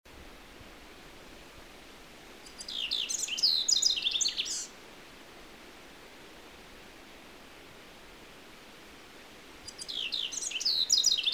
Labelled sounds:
House Wren (Troglodytes aedon)
- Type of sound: song
- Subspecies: parkmanii
- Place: La Corona Arriba, Sierra San Pedro Martir, Baja California, Mexico
- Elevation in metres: 2400
- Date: 2001-06-15
- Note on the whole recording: 3rd cut of this individual, 1st part after split